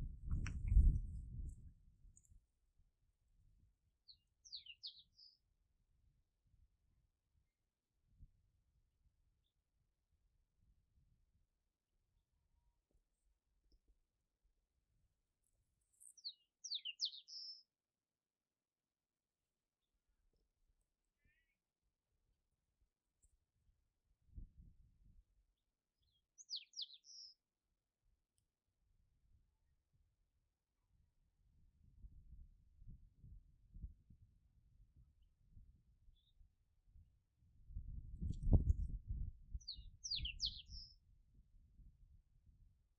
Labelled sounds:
Eastern Meadowlark (Sturnella magna)
- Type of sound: song